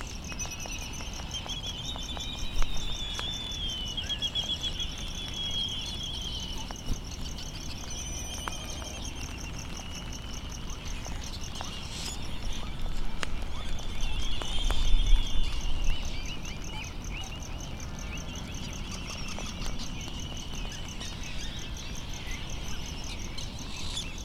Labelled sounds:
Laysan Albatross (Phoebastria immutabilis)